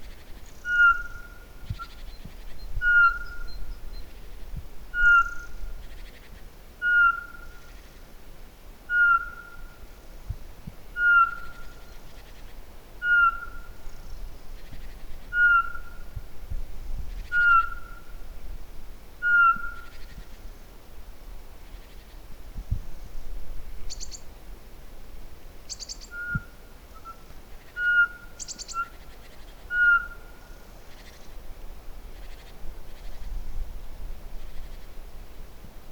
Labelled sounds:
Eurasian Pygmy Owl (Glaucidium passerinum)
- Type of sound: song
- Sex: male
- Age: adult
- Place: Uppsala, Uppsala län, Sweden
- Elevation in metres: 60
- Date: 2022-03-06 08:00